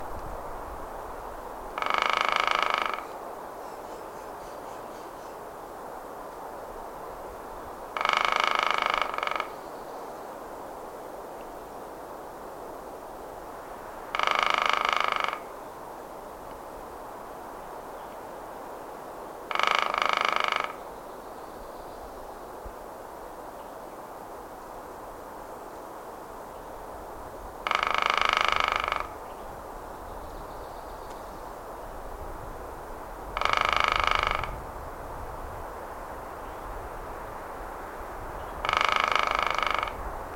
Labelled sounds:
Hairy Woodpecker (Leuconotopicus villosus)
- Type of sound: drumming
- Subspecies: icastus
- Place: Barfoot Park, Cochise County, Arizona, United States
- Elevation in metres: 2500
- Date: 2016-05-21 10:00